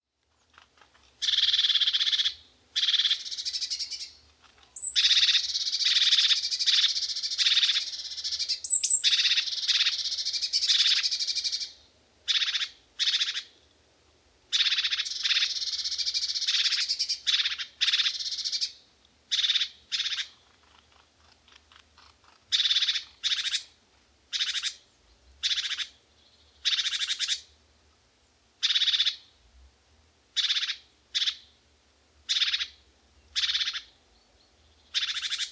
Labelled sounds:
Great Tit (Parus major)
- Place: Bådahällan, Umeå Municipality, Västerbotten County, Sweden
- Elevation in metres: 0
- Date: 2022-12-16 10:00